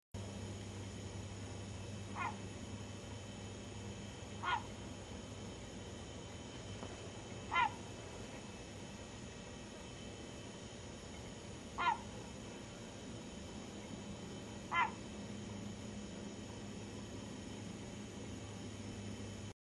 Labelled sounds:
Kelp Gull (Larus dominicanus)
- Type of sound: call
- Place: Balneario Solís, Uruguay
- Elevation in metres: 00
- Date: 2007-05-21 15:15